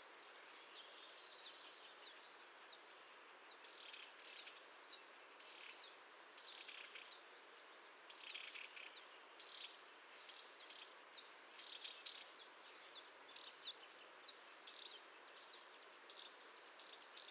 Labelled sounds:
Northern Pygmy Owl (Glaucidium californicum)
- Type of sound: song